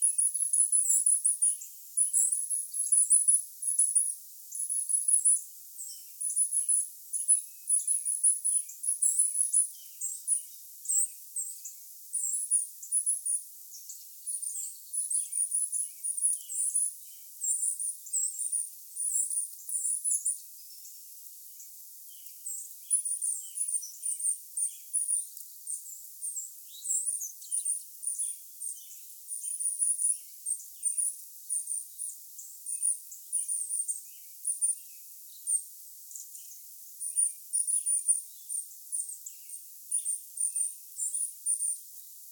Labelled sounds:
Tufted Titmouse (Baeolophus bicolor)